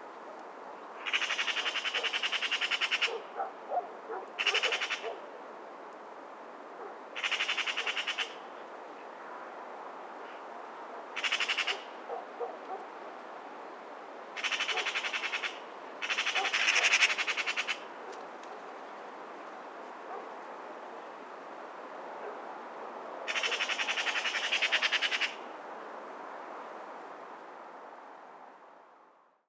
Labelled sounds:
Eurasian Magpie (Pica pica)
- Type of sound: call